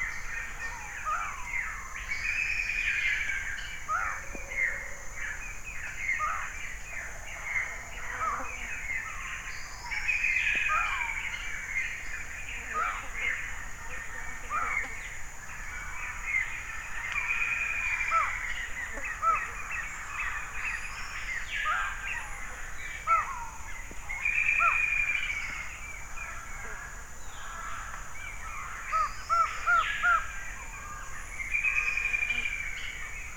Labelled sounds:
White-shouldered Antshrike (Thamnophilus aethiops)
- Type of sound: call